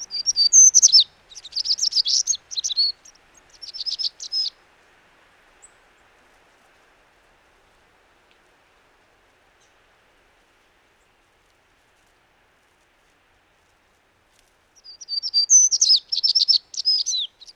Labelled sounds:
Hermit Warbler (Setophaga occidentalis)
- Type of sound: song